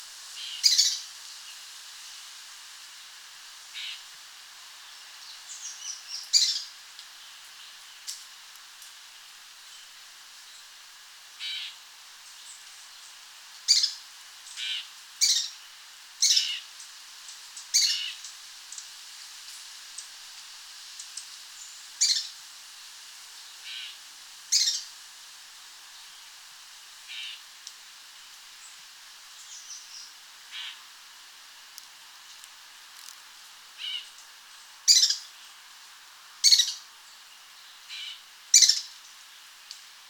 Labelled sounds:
Stub-tailed Spadebill (Platyrinchus cancrominus)
- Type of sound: call
- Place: Chemuyil predio el venado Tulum, Quintana Roo, Mexico
- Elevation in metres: 10
- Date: 2018-12-03 11:00